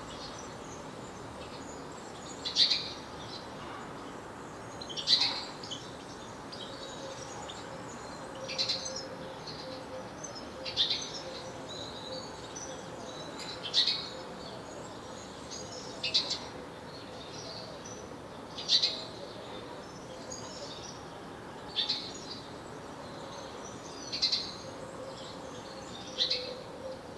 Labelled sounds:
House Sparrow (Passer domesticus)
- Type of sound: call